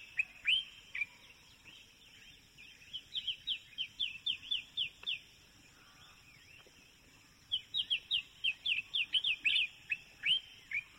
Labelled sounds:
Splendid Sunbird (Cinnyris coccinigastrus)
- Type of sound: song